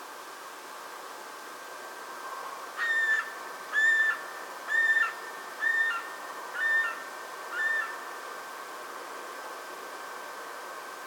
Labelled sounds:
Great Spotted Cuckoo (Clamator glandarius)
- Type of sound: nocturnal flight call
- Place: Premià de Mar, Spain
- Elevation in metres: 0
- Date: 2022-04-04 04:00